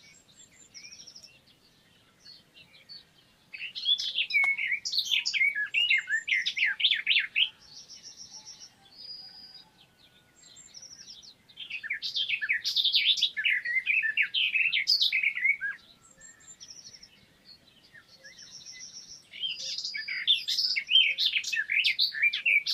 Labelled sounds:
Garden Warbler (Sylvia borin)
- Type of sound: song